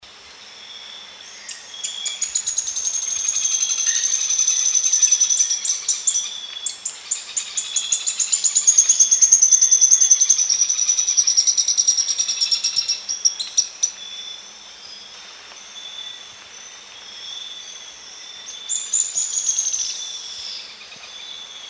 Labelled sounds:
Grey-headed Spinetail (Cranioleuca semicinerea)
- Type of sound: subsong
- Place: Fazenda Recanto, Chã Preta, Alagoas, Brazil
- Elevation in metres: 480
- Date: 2004-03-21 6:05